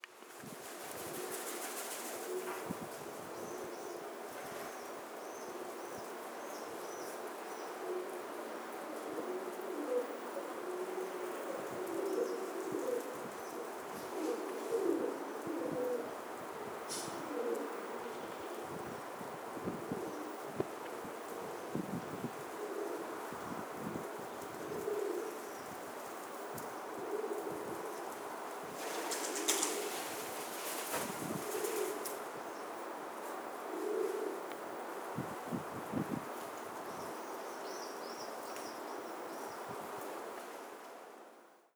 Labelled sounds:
Rock Dove (Columba livia)
- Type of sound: begging call, song
- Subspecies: domestica
- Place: Rastila, Helsinki, Uusimaa, Finland
- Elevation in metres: 10
- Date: 2020-03-29 06:30
- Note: Adults and nestlings by Rastila metro station